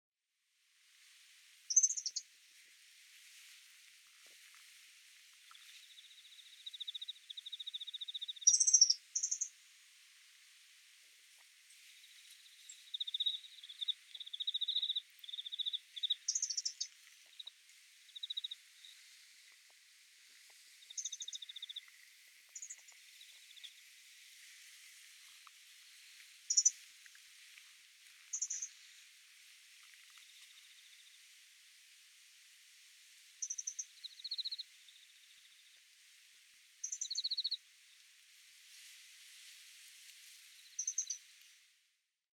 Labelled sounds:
Asian Brown Flycatcher (Muscicapa dauurica)
- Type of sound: call
- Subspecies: dauurica
- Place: Cape Nanhui, China
- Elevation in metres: 0
- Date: 2020-09-27 15:00